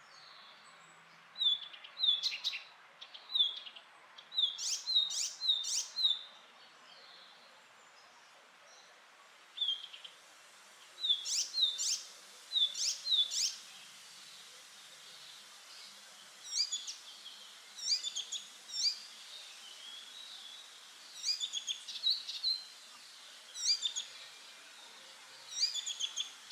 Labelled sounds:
Icterine Warbler (Hippolais icterina)
- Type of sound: song